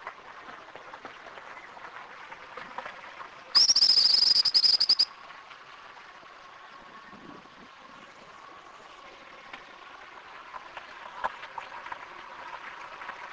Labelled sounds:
Tropical Kingbird (Tyrannus melancholicus)
- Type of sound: song